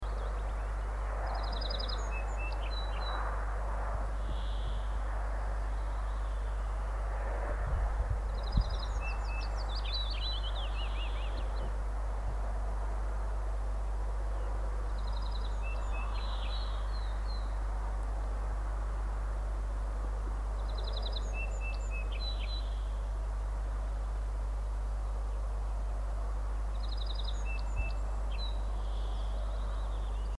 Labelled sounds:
Little Bunting (Emberiza pusilla)
- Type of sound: song
- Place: Ivalo, Lapland, Finland
- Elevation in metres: 120
- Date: 2010-06-10 16:00